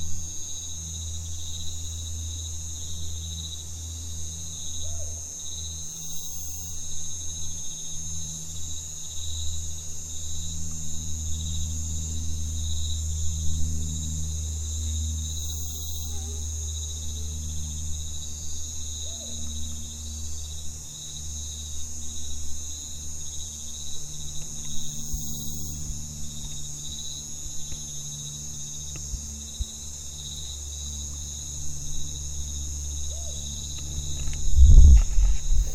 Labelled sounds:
Black-and-white Owl (Strix nigrolineata)
- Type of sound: call